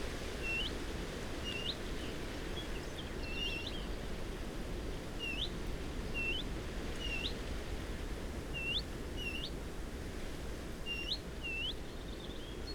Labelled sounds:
Willow Warbler (Phylloscopus trochilus)
- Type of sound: call